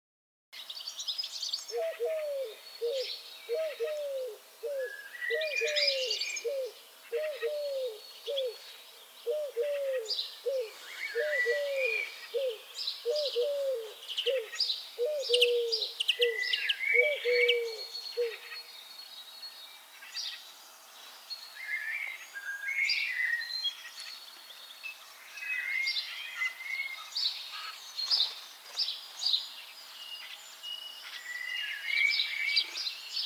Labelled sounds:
Eurasian Collared Dove (Streptopelia decaocto)
- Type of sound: song
- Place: Bavaria (near Hofstetten), Oberbayern, Bayern, Germany
- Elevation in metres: 700
- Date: 2014-04-20 07:04
- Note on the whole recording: on the east end of our village, around the children's playground, on roofs and an wire. Typical lowering of frequences at the end of its phrases